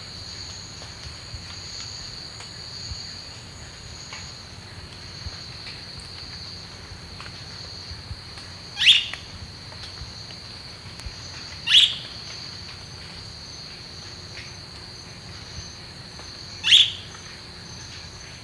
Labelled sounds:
Ash-throated Gnateater (Conopophaga peruviana)
- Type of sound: call